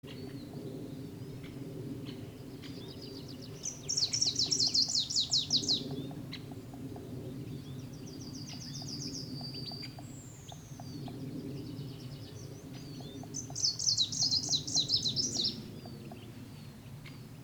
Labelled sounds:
Greenish Warbler (Phylloscopus trochiloides)
- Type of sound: song
- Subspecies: viridanus
- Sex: male
- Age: adult
- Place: Indyrchi, Yantikovsky District, Chuvashia Republic, Russian Federation
- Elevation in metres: 150
- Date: 2022-07-03 09:00